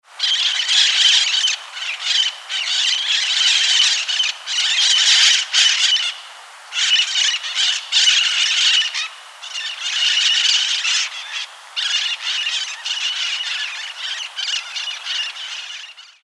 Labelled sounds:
White-eyed Parakeet (Psittacara leucophthalmus)
- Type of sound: call
- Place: Acambuco, Tartagal, Salta, Argentina
- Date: 2005-03-26